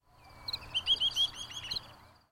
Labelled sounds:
Terek Sandpiper (Xenus cinereus)
- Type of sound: flight call
- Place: Hilf - water treatment plant, Oman
- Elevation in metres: 10
- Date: 2016-09-13 09:00
- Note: Single call from bird on take-off